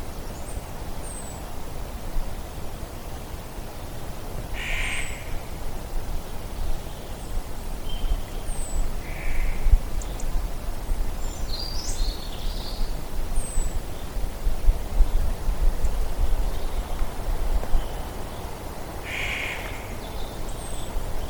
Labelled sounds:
Spotted Nutcracker (Nucifraga caryocatactes)
- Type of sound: call